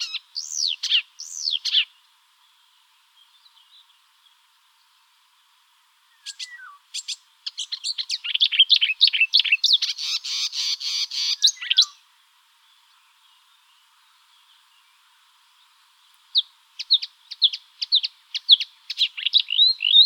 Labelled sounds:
Marsh Warbler (Acrocephalus palustris)
- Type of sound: song